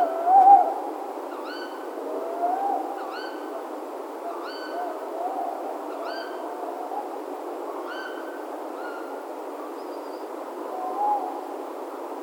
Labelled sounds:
Tawny Owl (Strix aluco)
- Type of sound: call